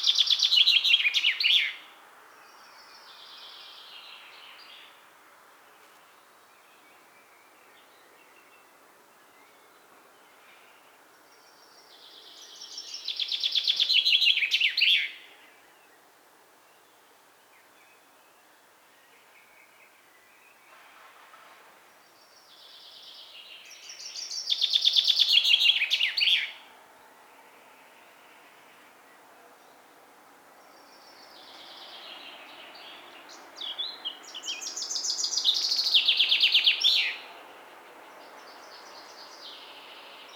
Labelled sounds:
Common Chaffinch (Fringilla coelebs)
- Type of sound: song